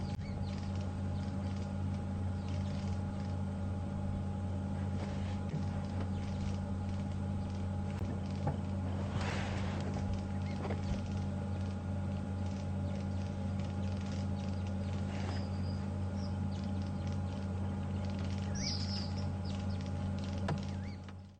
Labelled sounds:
White-crested Helmetshrike (Prionops plumatus)
- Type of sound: call